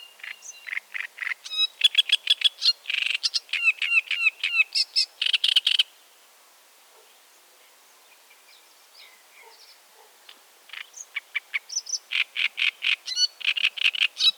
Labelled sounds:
Great Reed Warbler (Acrocephalus arundinaceus)
- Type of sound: song